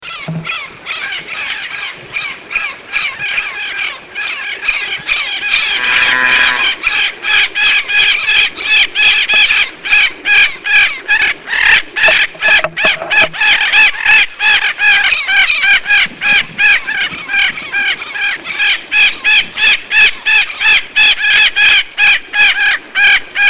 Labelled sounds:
Blue-winged Macaw (Primolius maracana)
- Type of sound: song
- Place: ZA Reserva Biológica Estadual do Sassafrás, Rodovia SC 477 divisa entre Itaiópolis e Doutor Pedrinho, Santa Catarina, Brazil
- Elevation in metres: 970
- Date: 2007-08-26